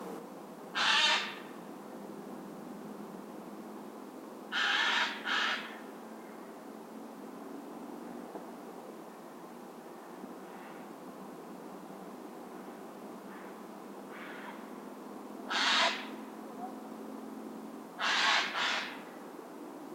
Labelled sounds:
Eurasian Jay (Garrulus glandarius)
- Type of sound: call
- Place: Augsburg, Hugenotten Weg -7brusta.nihol, Germany
- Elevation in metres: 500
- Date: 2016-07-17 10:00
- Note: "Rätschen" -- in mixed forest -- sound was trapped -{habi IV}